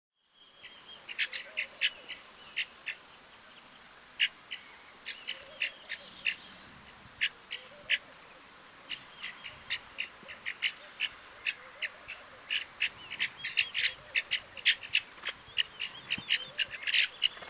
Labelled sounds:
Rock Martin (Ptyonoprogne fuligula)
- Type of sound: call
- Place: Spitzkoppe, Namibia
- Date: 2016-11-10 6:30